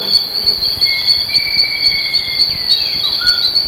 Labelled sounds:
Black-faced Antthrush (Formicarius analis)
- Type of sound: song
- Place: Buena Vista, Santa Cruz, Bolivia
- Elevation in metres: 200
- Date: 1994-12-28 09:00
- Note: ID certainty 100%. (Archiv. tape 25 side A track 25 seq. A)